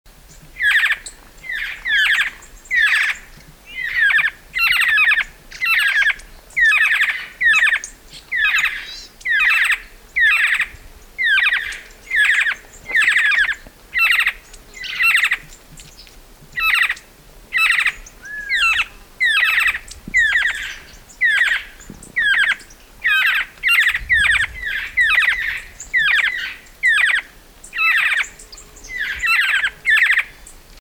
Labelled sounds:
Great Antshrike (Taraba major)
- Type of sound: alarm call, call
- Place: Luis Calvo, Departamento de Chuquisaca, Bolivia
- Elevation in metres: 380
- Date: 2019-07-07 07:07
- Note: male and female